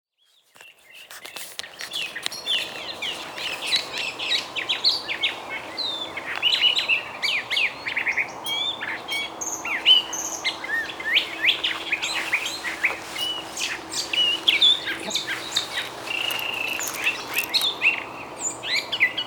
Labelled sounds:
Long-billed Thrasher (Toxostoma longirostre)
- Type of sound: song
- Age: adult
- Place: Santa Ana National Wildlife Refuge, Texas, United States
- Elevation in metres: 30
- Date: 2022-02-20 8:57
- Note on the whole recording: natural vocalization from bird 1